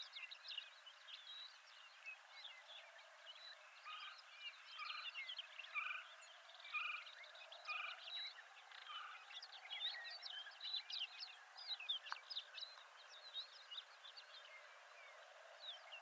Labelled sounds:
Western Meadowlark (Sturnella neglecta)